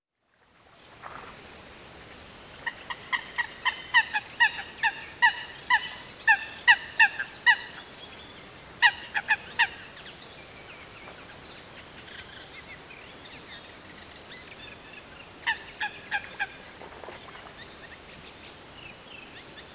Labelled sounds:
Eurasian Coot (Fulica atra)
- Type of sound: call
- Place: Marjal dels Moros (Sagunt), Valencia, Comunidad Valenciana, Spain
- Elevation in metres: 0
- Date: 2020-06-30 10:41